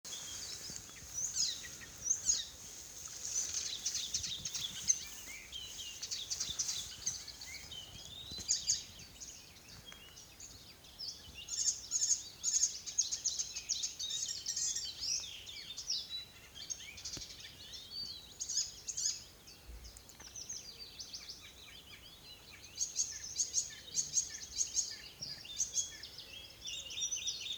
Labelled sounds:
Icterine Warbler (Hippolais icterina)
- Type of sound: song
- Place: Ulvshale Sommerhusområde, Ulvshale, Møn, Denmark
- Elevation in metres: 0
- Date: 2018-05-20 07:43
- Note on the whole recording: Recorded with a RØDE Videomic GO attached to mobile phone (Sony Experia ZX1 Compact). Original recording WAV (48 KHz, mono) converted into MP3-format. The Icterine Warbler was singing from within a scrubbery, aprox. 4 meters above ground